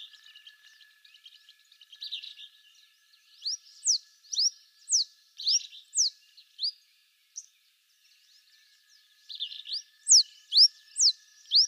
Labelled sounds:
Blue-and-yellow Tanager (Rauenia bonariensis)
- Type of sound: dawn song